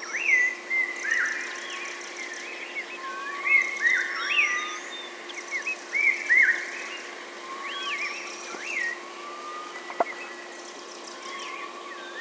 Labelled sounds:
Manipur Fulvetta (Fulvetta manipurensis)